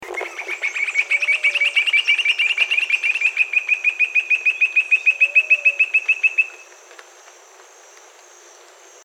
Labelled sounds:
Point-tailed Palmcreeper (Berlepschia rikeri)
- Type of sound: song
- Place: Floresta Estadual Rio Preto-Jacundá, Machadinho d'Oeste, Rondônia, Brazil
- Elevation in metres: 80
- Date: 2014-01-31 14:30